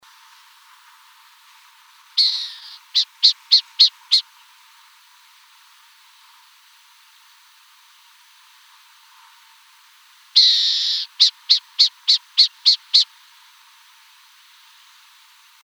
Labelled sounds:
Burrowing Owl (Athene cunicularia)
- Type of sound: call
- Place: Playón Rio Orteguaza - Vereda Canelos, Colombia
- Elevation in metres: 240
- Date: 2021-12-29 15:00